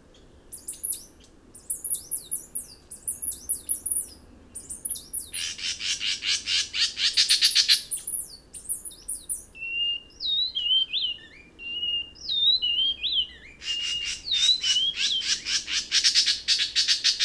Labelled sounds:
Red-throated Ant Tanager (Habia fuscicauda)
- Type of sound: call